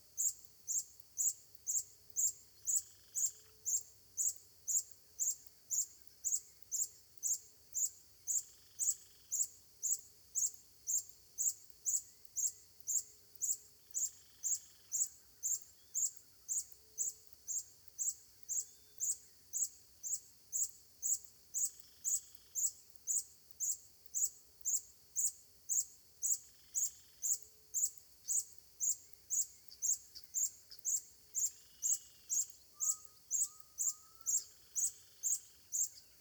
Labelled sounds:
Planalto Hermit (Phaethornis pretrei)
- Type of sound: song